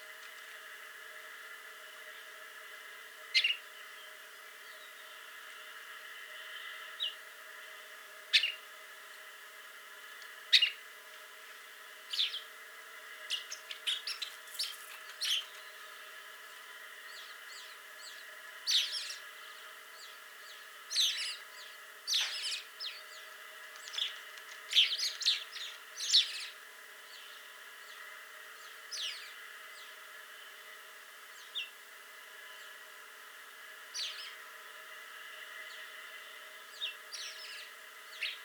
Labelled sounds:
Grey-crowned Rosy Finch (Leucosticte tephrocotis)
- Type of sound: call